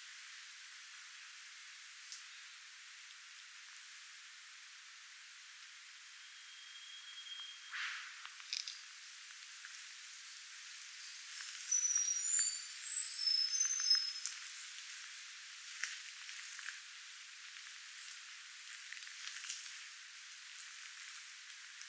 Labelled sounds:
Grey Fantail (Rhipidura albiscapa)
- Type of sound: song